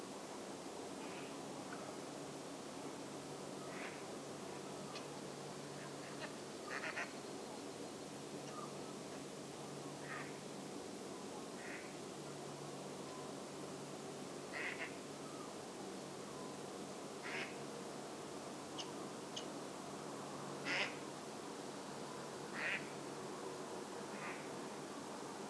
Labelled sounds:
Mallard (Anas platyrhynchos)
- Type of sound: flight call, nocturnal flight call
- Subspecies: platyrhynchos
- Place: Knott End-on-Sea, Fylde, Lancashire, England, United Kingdom
- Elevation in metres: 0
- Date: 2018-05-07 21:54